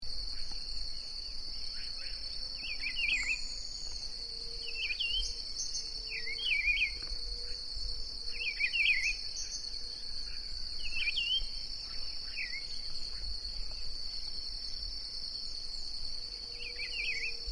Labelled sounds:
Buff-throated Saltator (Saltator maximus)
- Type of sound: song
- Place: Reserva Ecológica de Guapi Açu (REGUA), RJ, Brazil
- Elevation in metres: 30
- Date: 2011-11-12 06:20
- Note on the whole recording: At the wetland pond near the volunteer dorms and lodge